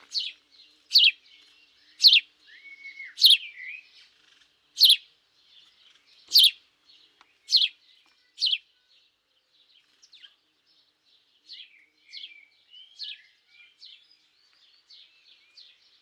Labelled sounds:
Italian Sparrow (Passer italiae)
- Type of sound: call, song
- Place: Arrondissement de Bastia (near Rogliano), Haute-Corse, Corse, France
- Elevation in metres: 10
- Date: 2023-05-06 09:00